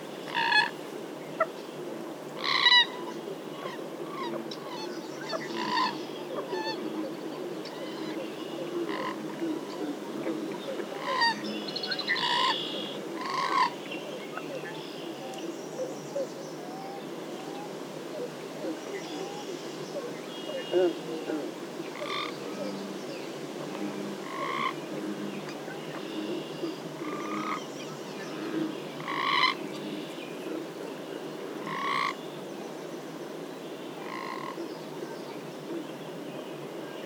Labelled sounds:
Common Gallinule (Gallinula galeata)
- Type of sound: call